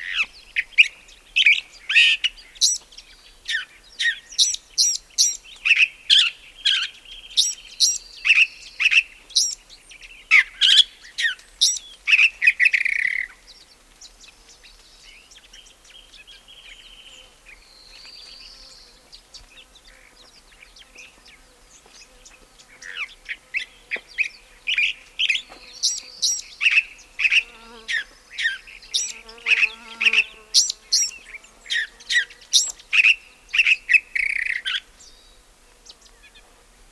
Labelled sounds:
California Thrasher (Toxostoma redivivum)
- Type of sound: song